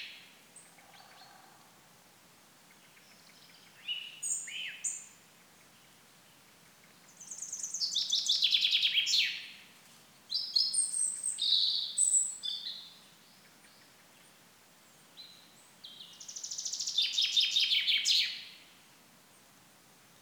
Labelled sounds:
Common Chaffinch (Fringilla coelebs)